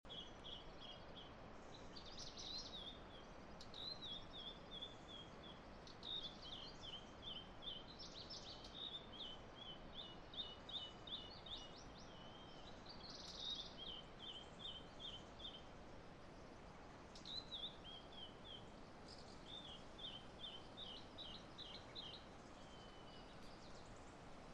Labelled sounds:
Zappey's Flycatcher (Cyanoptila cumatilis)
- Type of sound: song
- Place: Mianyang Shi, Sichuan Sheng, China
- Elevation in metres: 1950
- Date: 2016-06-01 07:30
- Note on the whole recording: All recordings at this locality were made on a trail to N of point on road that is marked (elevations taken in the field)